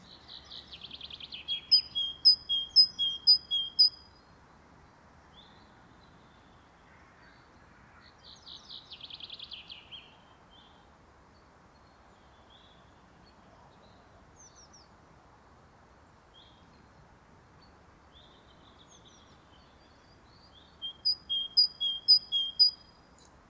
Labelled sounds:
Great Tit (Parus major)
- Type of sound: song
- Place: Tessenderlo, Limburg, Vlaanderen, Belgium
- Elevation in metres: 30
- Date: 2017-03-10 12:15